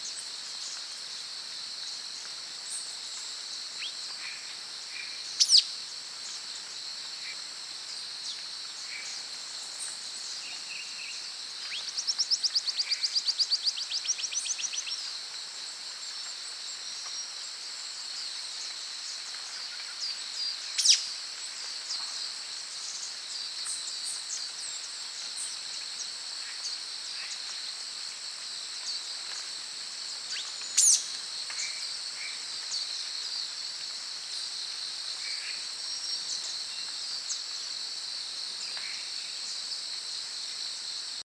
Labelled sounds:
McGregor's Cuckooshrike (Malindangia mcgregori)